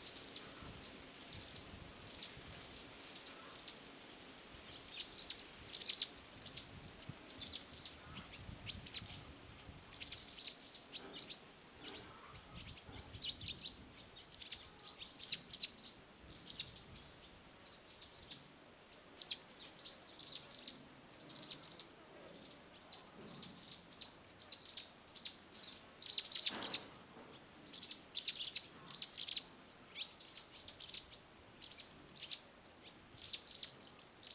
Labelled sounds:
Barn Swallow (Hirundo rustica)